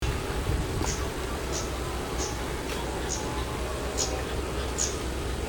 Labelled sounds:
Scarlet-headed Flowerpecker (Dicaeum trochileum)
- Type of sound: flight call
- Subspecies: trochileum
- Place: Sawangan, Bali, Indonesia
- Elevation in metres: 60
- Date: 2013-10-21 15:00